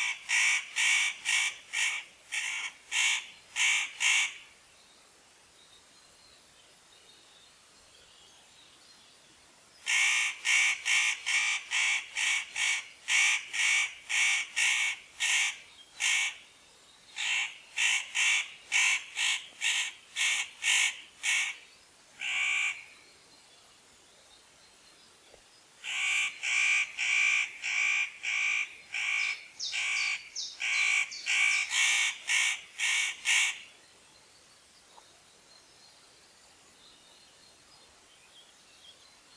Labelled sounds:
Spotted Nutcracker (Nucifraga caryocatactes)
- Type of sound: call